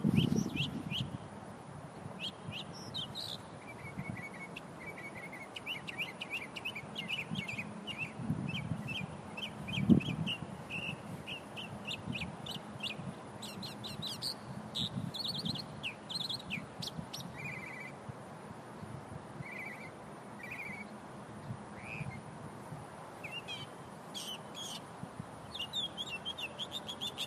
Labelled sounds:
Northern Mockingbird (Mimus polyglottos)
- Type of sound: song
- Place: Raleigh, Wake County, North Carolina, United States
- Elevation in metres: 80
- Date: 2016-10-16 11:30